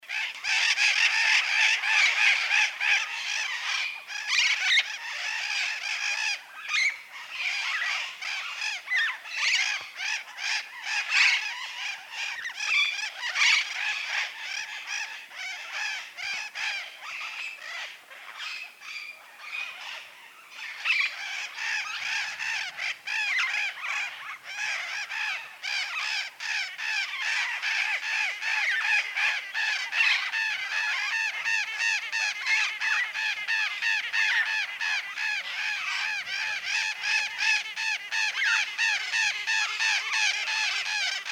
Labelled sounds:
Slender-billed Parakeet (Enicognathus leptorhynchus)
- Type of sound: alarm call, call
- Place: Piedra Azul Alto, Puerto Montt, Llanquihue, Los Lagos, Chile
- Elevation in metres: 100
- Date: 2020-02-24 16:30
- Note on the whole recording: DCB 797-2